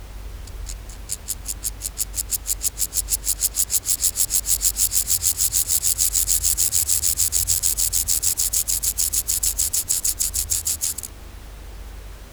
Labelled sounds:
Reissinger's Grasshopper (Chorthippus reissingeri)
- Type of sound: calling song
- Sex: male
- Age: adult
- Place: (Extremadura - Cáceres); Collado del Pozo de la Nieve, 2016-06-26 loc 3, Spain
- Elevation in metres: 1318
- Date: 2016-07-29
- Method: studio recording